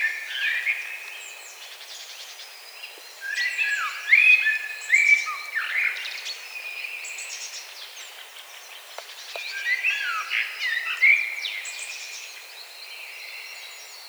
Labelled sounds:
Common Blackbird (Turdus merula)
- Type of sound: song